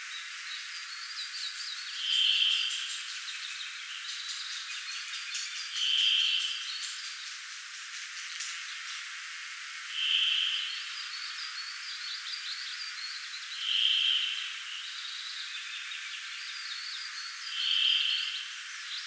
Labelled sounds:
Brambling (Fringilla montifringilla)
- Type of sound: call